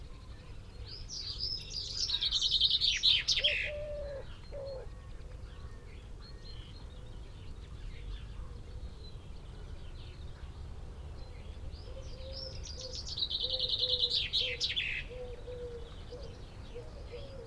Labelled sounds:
Common Chaffinch (Fringilla coelebs)
- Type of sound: song
- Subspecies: coelebs
- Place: Ryedale District (near Helperthorpe), North Yorkshire, England, United Kingdom
- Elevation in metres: 80
- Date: 2019-03-09 06:56
- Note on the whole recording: Chaffinch song ... not filtered ... pre-amped mics in SASS ... taken from extended recording